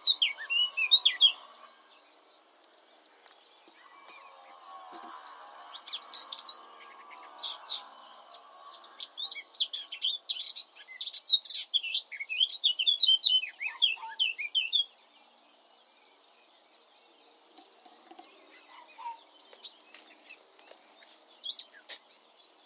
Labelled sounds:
Eurasian Blackcap (Sylvia atricapilla)
- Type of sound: song